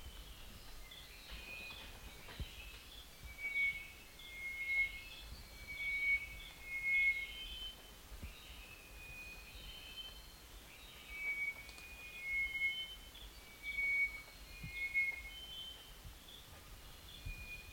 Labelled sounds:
Chestnut-breasted Wren (Cyphorhinus thoracicus)
- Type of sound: song